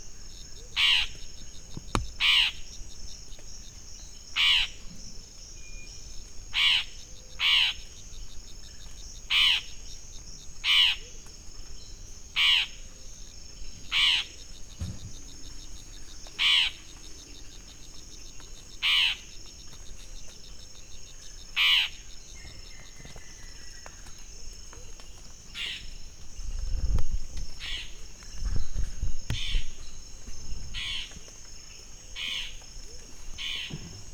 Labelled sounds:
White-browed Antbird (Myrmoborus leucophrys)
- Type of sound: song
- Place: CM2, PE, Peru
- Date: 2007-11-29 04:48
- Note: track T1602. Certainty: 95%. Habitat: Terra firme. Weather: ?. Perch height: 2m. Distance to observer: 2m. Id-ed by: Voice. Sex of main vocalizer: ?. Number vocalizing: 1